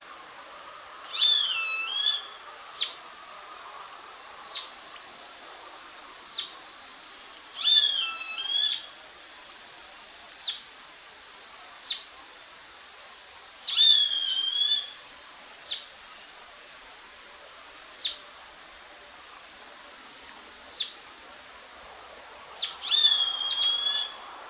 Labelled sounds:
Roadside Hawk (Rupornis magnirostris)
- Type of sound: call
- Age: juvenile
- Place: Doutor Pedrinho, Doutor Pedrinho, Santa Catarina, Brazil
- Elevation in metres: 500
- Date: 2015-01-12 09:31